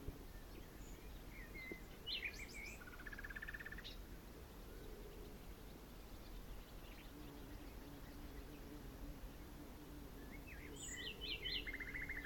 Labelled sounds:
Common Nightingale (Luscinia megarhynchos)
- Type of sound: song
- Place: Region Hannover (near Uetze), Niedersachsen, Germany
- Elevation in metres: 60
- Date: 2021-04-30 20:16
- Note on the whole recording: Olympus LS-P2 - recording not modified. Recorded at the beginning of an unattended outside NocMig session. At the edge of a row of bushes with nearby a lake with is a recultivated former gravel mining site. One complete song. Birds were singing when recorder was positioned throughout the night until recorder was collected next morning and only pausing roughly 90 minutes at the evening between 21.30h and 23.00h